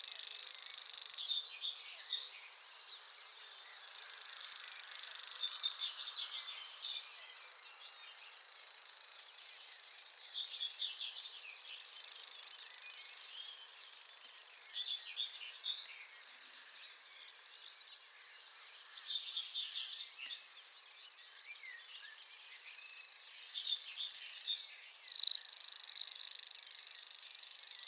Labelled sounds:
Common Grasshopper Warbler (Locustella naevia)